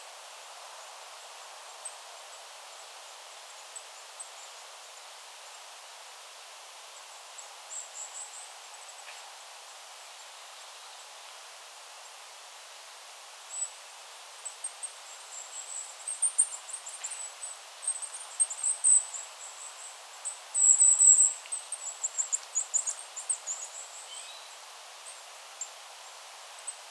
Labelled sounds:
Goldcrest (Regulus regulus)